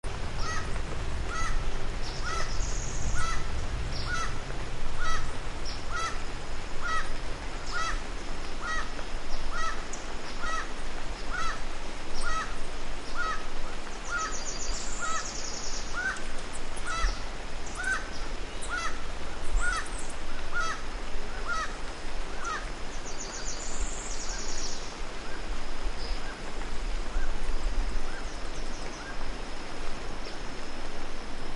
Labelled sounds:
Chestnut-tipped Toucanet (Aulacorhynchus derbianus)
- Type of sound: song
- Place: Wildsumaco, 5km NW Guagua Sumaco, Napo, Ecuador
- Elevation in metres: 1400
- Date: 2007-11-09 16:45